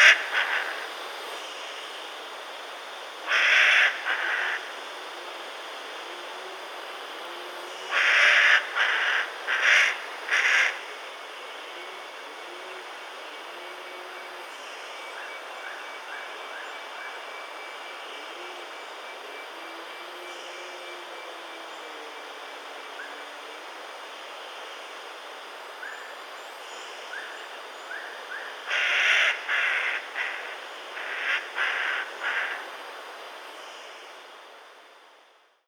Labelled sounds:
Black Hornbill (Anthracoceros malayanus)
- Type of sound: call